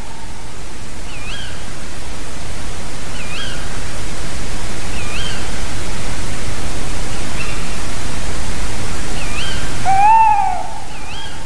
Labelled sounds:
Tawny Owl (Strix aluco)